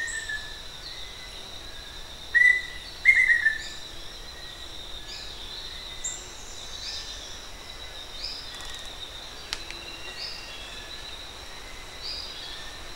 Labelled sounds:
Black-faced Antthrush (Formicarius analis)
- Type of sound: song